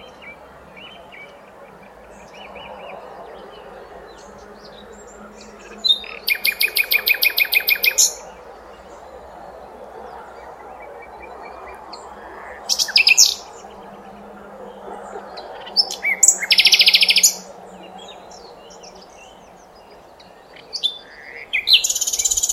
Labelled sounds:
Common Nightingale (Luscinia megarhynchos)
- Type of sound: song